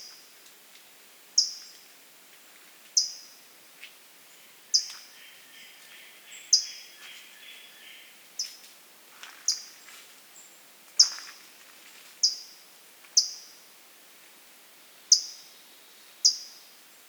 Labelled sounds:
Hooded Warbler (Setophaga citrina)
- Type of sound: call